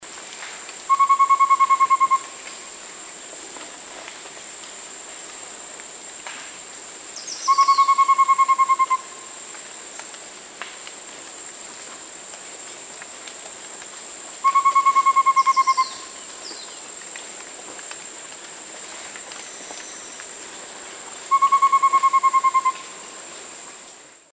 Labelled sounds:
Amazonian Pygmy Owl (Glaucidium hardyi)
- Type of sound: song
- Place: Pousada Thaimaçu. Rio São Benedito, Brazil
- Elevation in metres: 180
- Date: 2003-04-12 09:45
- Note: Terra firme forest - bird eventually seen after much playback in canopy of 30-35m emergent - song seemed to be coming from much lower down